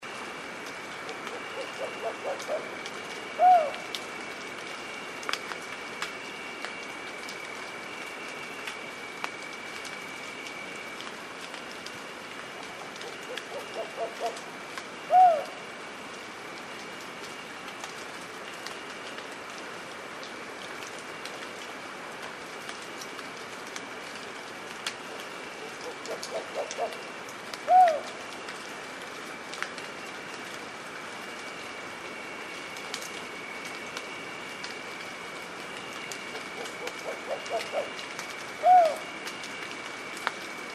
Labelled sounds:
Rufous-banded Owl (Strix albitarsis)
- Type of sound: song
- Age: adult
- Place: Parque Nacional Podocarpus, San Francisco, Zamora Chinchipe, Ecuador
- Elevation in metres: 2200
- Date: 2011-10-04 21:00
- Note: Registrada dentro de un bosque montano maduro (20-30 m de altura), a esta especie puede escuchársela en este sector todas las noches, principalmente luego de las 21h00 o muy temprano en la mañana Ej. 05h00. La grabación fue realizada en una noche lluviosa. Es el mismo individuo de la grabación XC157073